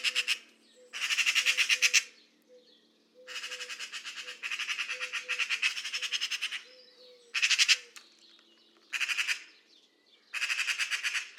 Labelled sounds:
Eurasian Magpie (Pica pica)
- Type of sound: alarm call